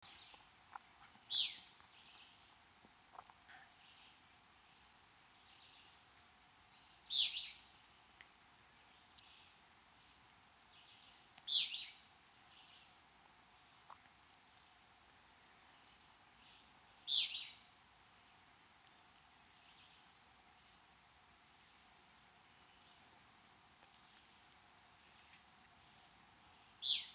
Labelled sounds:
Euler's Flycatcher (Lathrotriccus euleri)
- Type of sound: song
- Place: Bertioga, São Paulo, Brazil
- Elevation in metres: 10
- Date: 2021-11-08 08:00